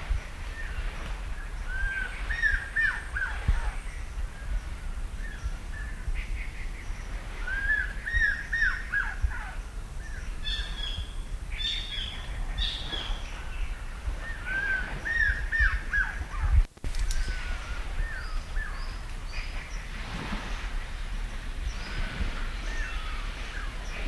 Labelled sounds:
Stork-billed Kingfisher (Pelargopsis capensis)
- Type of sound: call